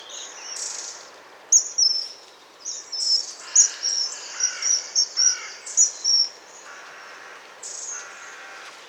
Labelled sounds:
Common Kingfisher (Alcedo atthis)
- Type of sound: flight call
- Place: Herblay, Val-d'Oise, Île-de-France, France
- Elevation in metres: 20
- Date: 2020-11-29 08:00